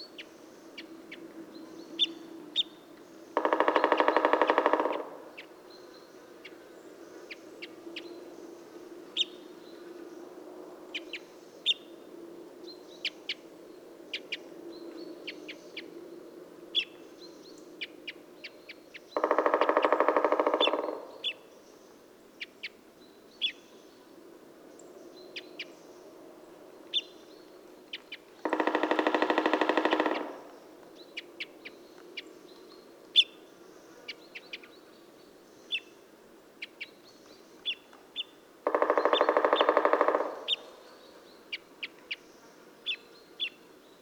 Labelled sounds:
Eurasian Three-toed Woodpecker (Picoides tridactylus)
- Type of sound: drumming